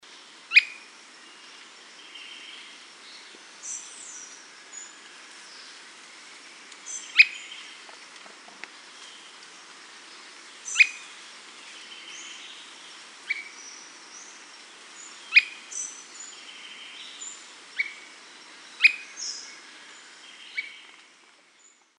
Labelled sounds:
Brown-crested Flycatcher (Myiarchus tyrannulus)
- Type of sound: call
- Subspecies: bahiae
- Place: Cavernas do Peruaçu National Park, Brazil
- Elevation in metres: 750
- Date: 1999-12-19 09:34